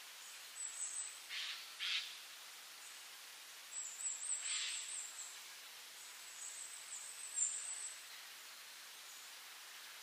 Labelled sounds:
Common Firecrest (Regulus ignicapilla)